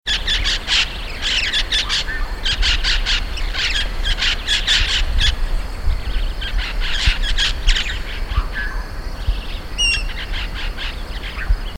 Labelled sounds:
Scaly-headed Parrot (Pionus maximiliani)
- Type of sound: song
- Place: Estação Ecológica Juréia-Itatins, Peruíbe, São Paulo -SP, Brazil
- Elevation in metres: 6
- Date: 2008-11-15 09:00